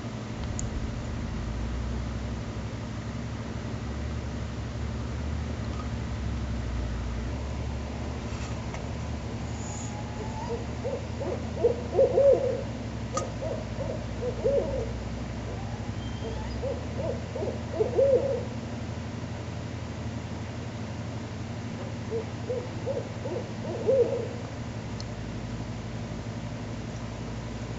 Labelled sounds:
Barred Owl (Strix varia)